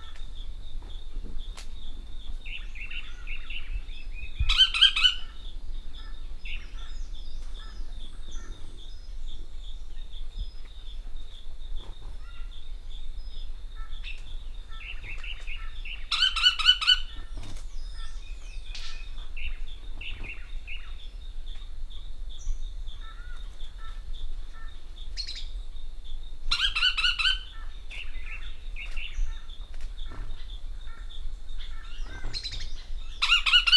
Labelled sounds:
White-eyed Foliage-gleaner (Automolus leucophthalmus)
- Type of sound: song